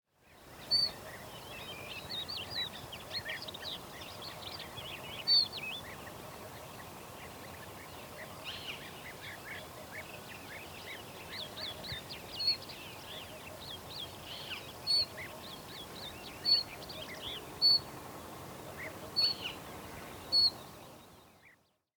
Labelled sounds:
Common Chiffchaff (Phylloscopus collybita)
- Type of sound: call
- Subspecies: tristis
- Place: Behshahr, Mazandaran Province, Iran
- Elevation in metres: -30
- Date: 2022-04-24 07:00
- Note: With Fereydoon Gharaei. sd702 + me 66